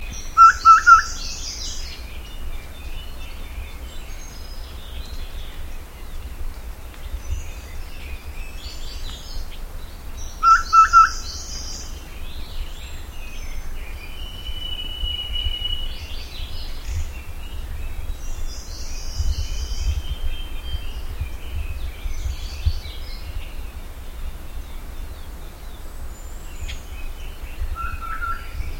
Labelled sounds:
Streak-breasted Scimitar Babbler (Pomatorhinus ruficollis)
- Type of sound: song
- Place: Hunan province, Ba Da Gong Shan, China
- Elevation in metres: 1500
- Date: 2010-06-02